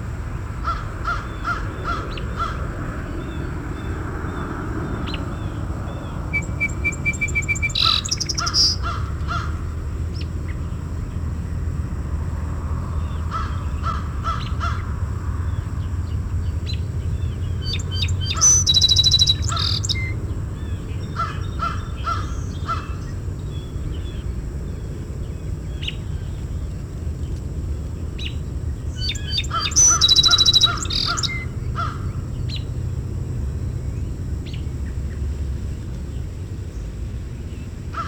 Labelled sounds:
Song Sparrow (Melospiza melodia)
- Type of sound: song